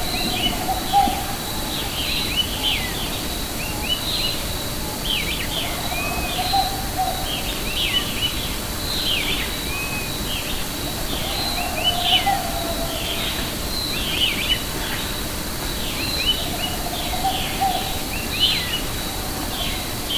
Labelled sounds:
Tropical Screech Owl (Megascops choliba)
- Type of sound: song